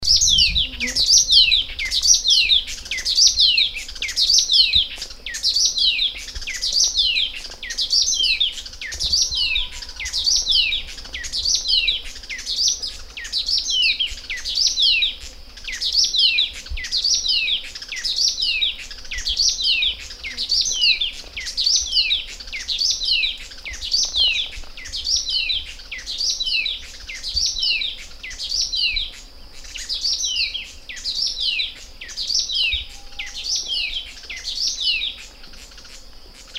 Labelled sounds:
Chubb's Cisticola (Cisticola chubbi)
- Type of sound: song
- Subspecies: discolor
- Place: Kilum Ijim Protected Area, Lake Oku, Cameroon
- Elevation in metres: 2300
- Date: 2012-04-04
- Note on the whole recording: long set of several birds duetting next to the road